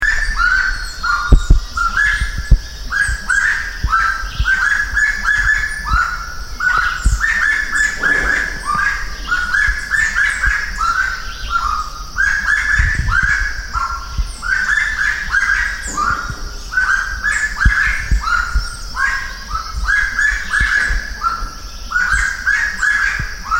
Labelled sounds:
Slaty-breasted Wood Rail (Aramides saracura)
- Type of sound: song
- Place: Santo Antônio do Pinhal, São Paulo, Brazil
- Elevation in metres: 1000
- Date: 2009-12-26 08:00